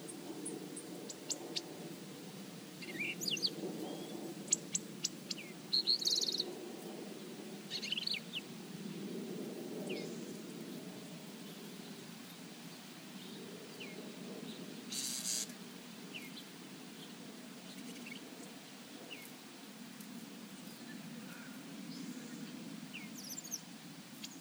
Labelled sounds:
Bewick's Wren (Thryomanes bewickii)